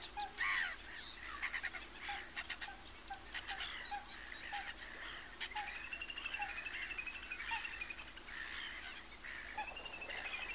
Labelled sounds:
Black-headed Gull (Chroicocephalus ridibundus)